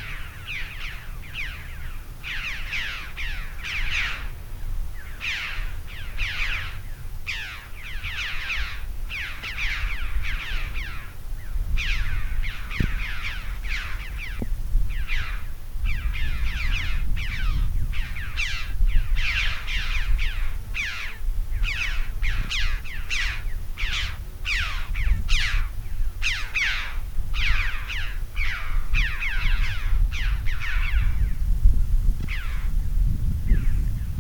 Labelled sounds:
Red-billed Chough (Pyrrhocorax pyrrhocorax)